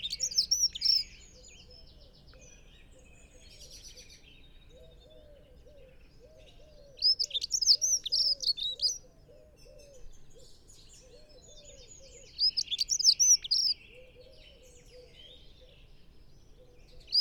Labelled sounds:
Dunnock (Prunella modularis)
- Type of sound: song